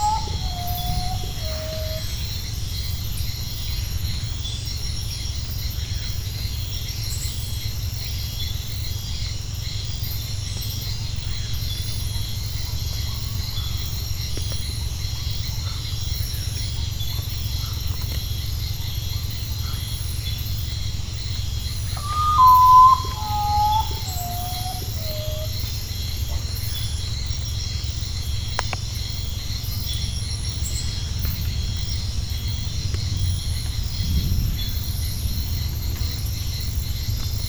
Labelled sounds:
Common Potoo (Nyctibius griseus)
- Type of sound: song